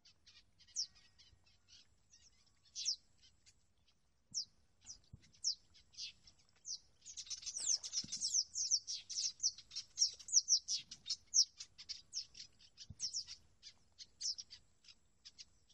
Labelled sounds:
Black-headed Weaver (Ploceus melanocephalus)